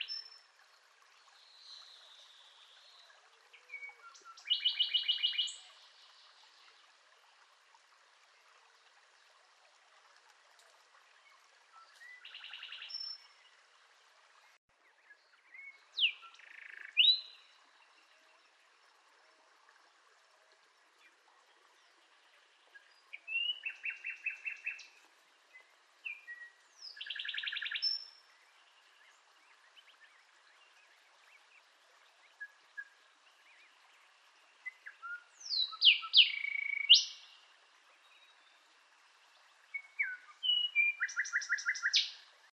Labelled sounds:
Sinaloa Wren (Thryophilus sinaloa)
- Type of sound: song